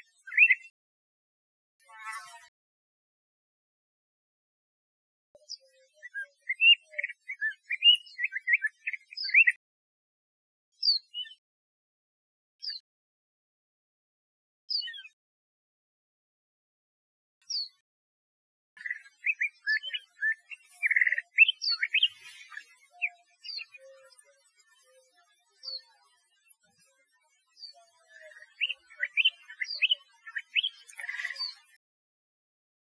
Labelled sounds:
Curve-billed Thrasher (Toxostoma curvirostre)